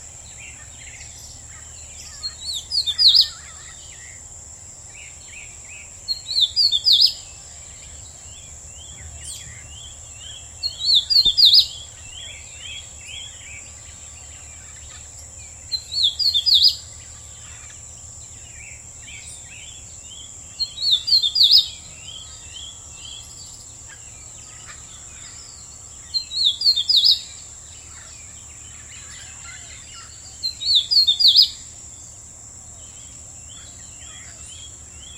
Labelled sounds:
Isthmian Wren (Cantorchilus elutus)
- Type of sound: song